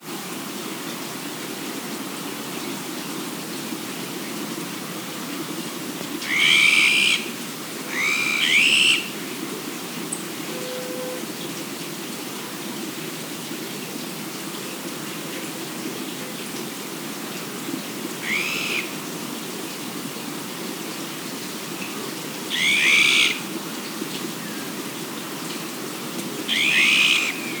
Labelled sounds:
Iberian Magpie (Cyanopica cooki)
- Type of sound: call
- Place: Luz de Tavira (near Santa Luzia), Tavira, Faro, Portugal
- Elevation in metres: 10
- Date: 2019-01-11 17:08